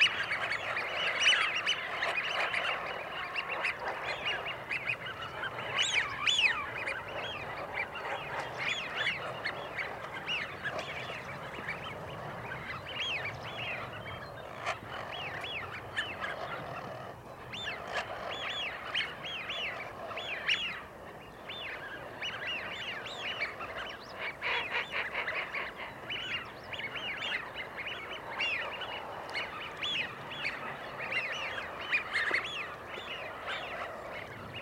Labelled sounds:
Eurasian Wigeon (Mareca penelope)
- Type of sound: call